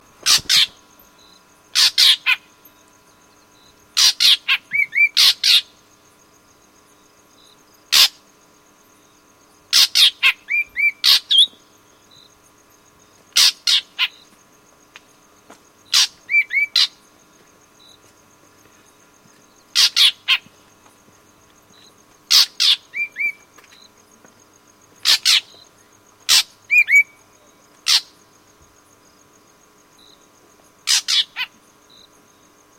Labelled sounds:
Fork-tailed Drongo (Dicrurus adsimilis)
- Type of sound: alarm call, call, song
- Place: Okaukuejo, Oshana Region, Namibia
- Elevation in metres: 1100
- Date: 2017-02-20 21:00